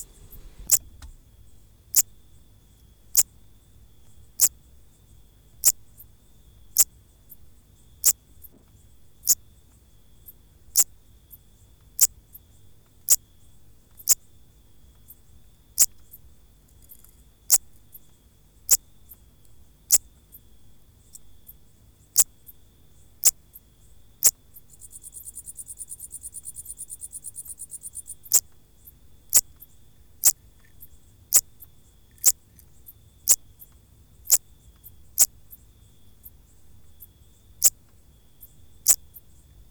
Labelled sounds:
Epirus Marbled Bush-cricket (Eupholidoptera epirotica)
- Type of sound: calling song
- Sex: male
- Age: adult
- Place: Aitolia-Akarnania (Central Greece), below Thirion (20° 58' E, 38° 52' N), coll. K.-G. Heller, M. Heller, M. Volleth, location: loc_HEL03017, Greece
- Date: 2003-08-08
- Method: studio recording
- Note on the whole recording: original filename: EUEP0302.wav, Pholidoptera stankoi im Hintergrund, nachts